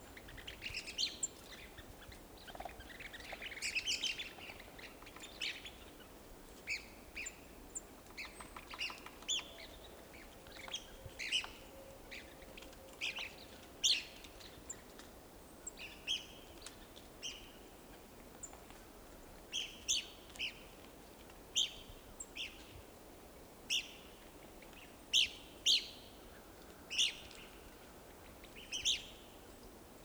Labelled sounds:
Red-cockaded Woodpecker (Leuconotopicus borealis)
- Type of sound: call
- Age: adult
- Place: Coleman Lake, Talladega National Forest, Cleburne Co., AL, United States
- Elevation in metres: 360
- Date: 2023-02-05 09:30
- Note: No modification. Habitat - open mature pine forest. Recorded as birds foraged and interacted near the nest cavity trees